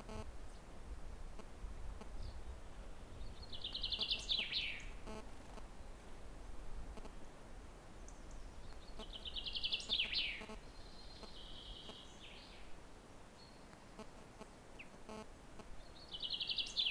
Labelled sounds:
Common Chaffinch (Fringilla coelebs)
- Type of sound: song